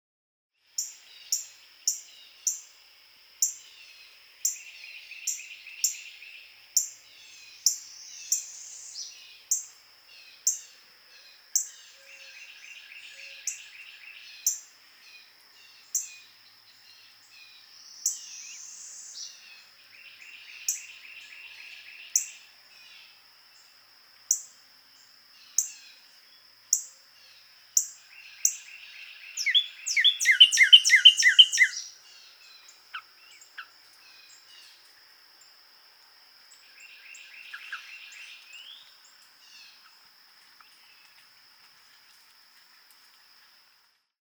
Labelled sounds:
Northern Cardinal (Cardinalis cardinalis)
- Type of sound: call, flight call
- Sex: female, male
- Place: Oak Hammock Trail, Merritt Island NWR, Brevard County, Florida, United States
- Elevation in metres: 0
- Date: 2014-04-12 09:14
- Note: female including song, except male calls at end as they flew away together